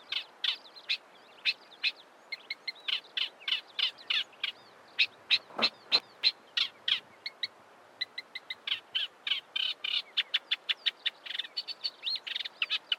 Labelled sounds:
African Reed Warbler (Acrocephalus baeticatus)
- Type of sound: song